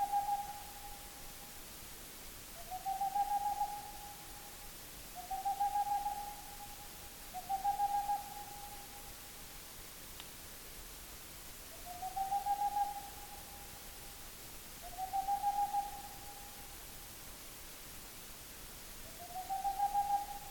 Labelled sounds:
Boreal Owl (Aegolius funereus)
- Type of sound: song